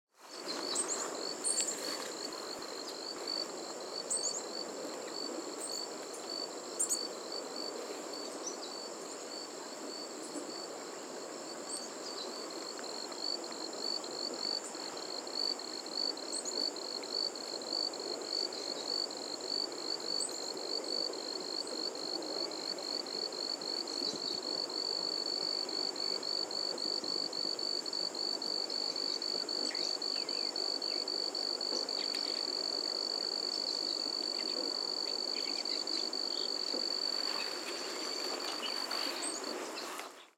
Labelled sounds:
Yellow-bellied Tit (Pardaliparus venustulus)
- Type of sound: call
- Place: Cape Nanhui, China
- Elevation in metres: 0
- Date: 2020-10-17 13:00